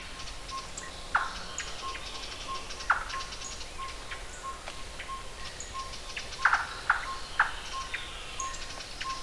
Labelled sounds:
Mountain Trogon (Trogon mexicanus)
- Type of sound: call
- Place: Barranca Rancho Liebre, Sinaloa, Mexico
- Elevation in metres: 1900
- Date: 2002-04-03 07:00
- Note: ID certainty 100%. (Archiv. tape 145 side B track 23 seq. A)